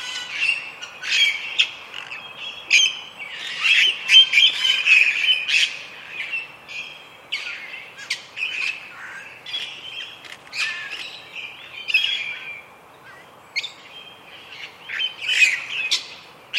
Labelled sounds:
Cape Parrot (Poicephalus robustus)
- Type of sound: call